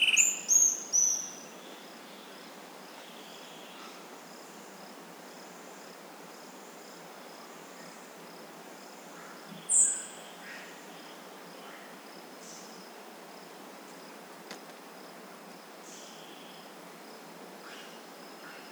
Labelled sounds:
Spot-backed Antshrike (Hypoedaleus guttatus)
- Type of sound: song